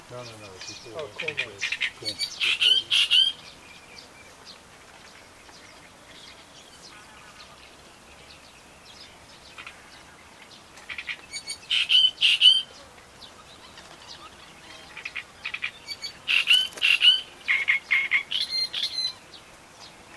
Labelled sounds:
Great Reed Warbler (Acrocephalus arundinaceus)
- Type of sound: song
- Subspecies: zarudnyi
- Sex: male
- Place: Bosten Hu, Bayingolin Mongol Autonomous Prefecture, Xinjiang, China
- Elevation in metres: 1000
- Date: 2016-06-30 08:30
- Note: img